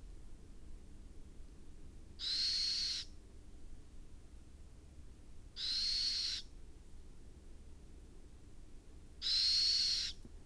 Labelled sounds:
Little Owl (Athene noctua)
- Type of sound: call